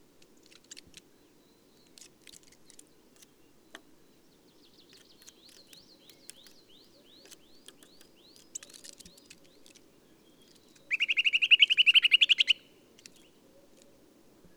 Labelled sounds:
Eurasian Nuthatch (Sitta europaea)